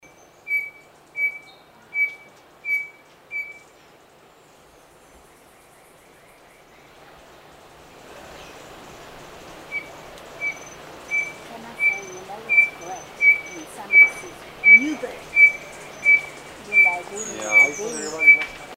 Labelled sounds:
Stripe-breasted Wren (Cantorchilus thoracicus)
- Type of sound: call
- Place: La Tirimbina Lodge, Costa Rica
- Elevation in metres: 100
- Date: 2012-07-11
- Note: A pair seen in the orchard behind the lodge